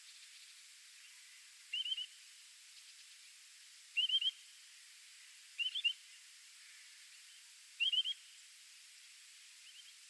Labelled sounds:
Terek Sandpiper (Xenus cinereus)
- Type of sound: call
- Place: Seocheon-gun, Chungcheongnam-do, South Korea
- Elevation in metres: 20
- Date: 2014-09-06 10:00